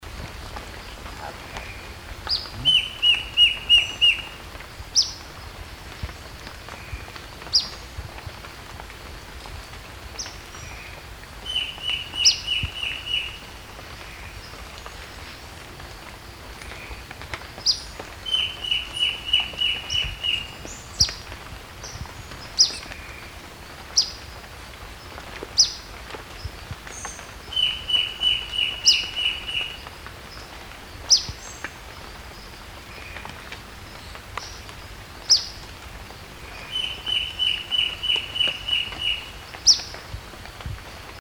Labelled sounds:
Zeledon's Antbird (Percnostola zeledoni)
- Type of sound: song
- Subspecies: berlepschi
- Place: El Oro: Reserva Buenaventura 9 km WNW Piñas, Ecuador
- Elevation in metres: 800
- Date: 2010-08-04 07:40